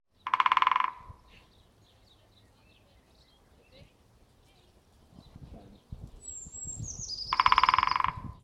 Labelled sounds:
Great Spotted Woodpecker (Dendrocopos major)
- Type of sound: drumming
- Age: adult
- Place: Eemnes, Eemnes, Utrecht, Netherlands
- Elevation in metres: 0
- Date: 2021-04-18 15:20